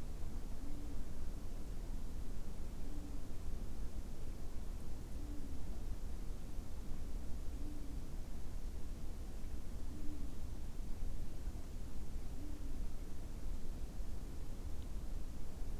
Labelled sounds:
Long-eared Owl (Asio otus)